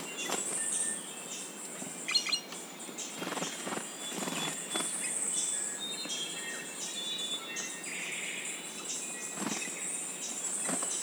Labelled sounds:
Slate-colored Solitaire (Myadestes unicolor)
- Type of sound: song